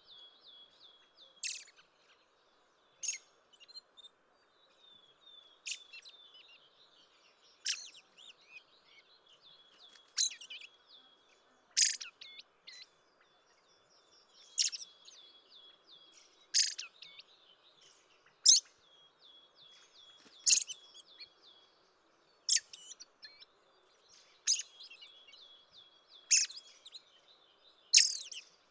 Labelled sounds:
Red-throated Thrush (Turdus ruficollis)
- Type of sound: song